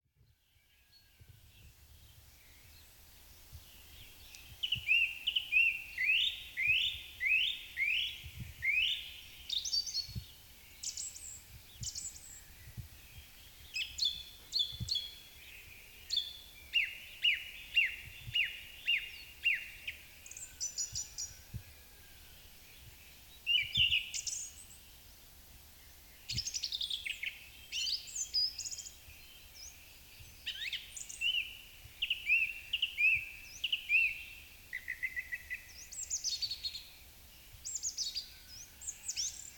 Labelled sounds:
Song Thrush (Turdus philomelos)
- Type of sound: song
- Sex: male
- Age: adult
- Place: Arrondissement de Bonneville (near Cordon), Haute-Savoie, Auvergne-Rhône-Alpes, France
- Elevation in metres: 900
- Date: 2024-03-14 11:30